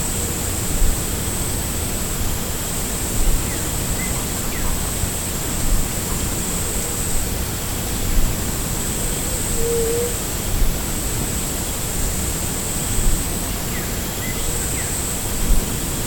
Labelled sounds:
Olivaceous Saltator (Saltator olivascens)
- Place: Isla de Tierra Bomba, Colombia
- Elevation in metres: 100
- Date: 1996-01-08